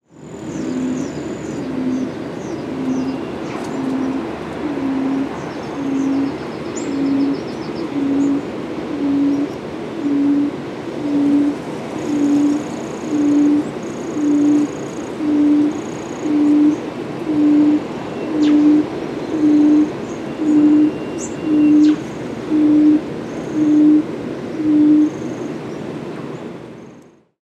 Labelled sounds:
Painted Buttonquail (Turnix varius)
- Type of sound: song
- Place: Royal National Park, Sutherland Shire Council, New South Wales, Australia
- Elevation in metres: 60
- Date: 2021-11-29 18:30